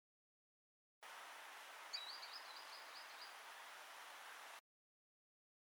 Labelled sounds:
Green Sandpiper (Tringa ochropus)
- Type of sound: flight call
- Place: Poznań, Poznań, Wielkopolskie, Poland
- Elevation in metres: 80
- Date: 2020-09-17 03:00